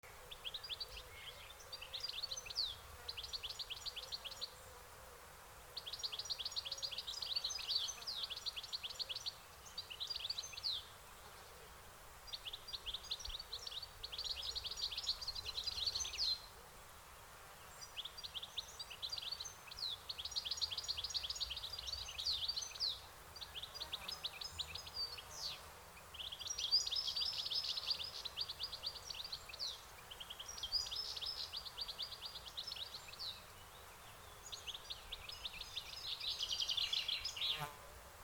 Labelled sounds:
European Goldfinch (Carduelis carduelis)
- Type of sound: song
- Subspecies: parva
- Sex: male
- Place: santa maría de trasierra, río guadiato, córdoba, andalucía, Spain
- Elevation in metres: 320
- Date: 2017-06-08
- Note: Grabado en bosque mediterráneo umbrío con mezcla de pinos y quercíneas cerca de un gran cortado rocoso